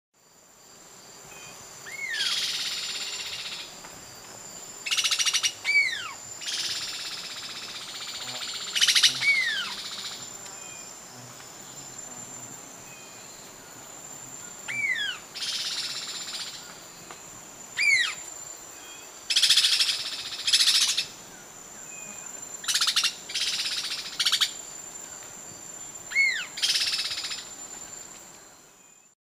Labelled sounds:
Zeledon's Antbird (Percnostola zeledoni)
- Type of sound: call, alarm call
- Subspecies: macrorhyncha
- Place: Esmeraldas: Corriente Grande, Salto del Bravo, Río Bravo, Ecuador
- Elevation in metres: 200
- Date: 2001-05-26